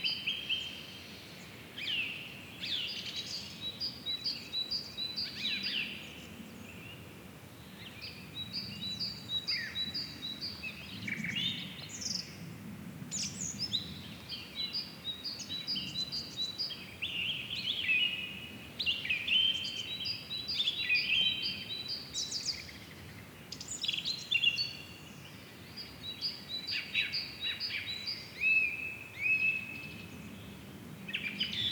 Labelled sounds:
Song Thrush (Turdus philomelos)
- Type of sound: song